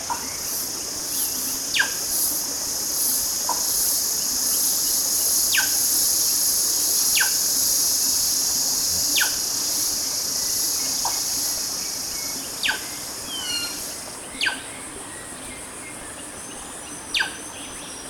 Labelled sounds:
Plush-crested Jay (Cyanocorax chrysops)